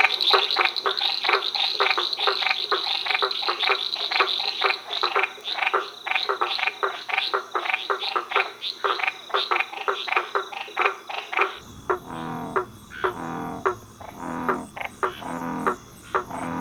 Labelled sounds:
Fuscous-blotched Treefrog (Scinax fuscovarius)
- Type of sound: territorial call